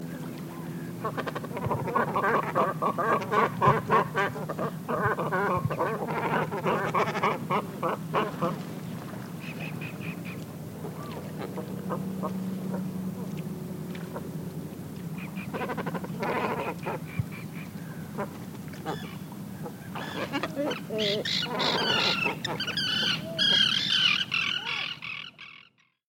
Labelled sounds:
Great Cormorant (Phalacrocorax carbo)
- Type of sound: call
- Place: Chablais de Cudrefin, VD, Switzerland
- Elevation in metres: 420
- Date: 2017-08-16 09:00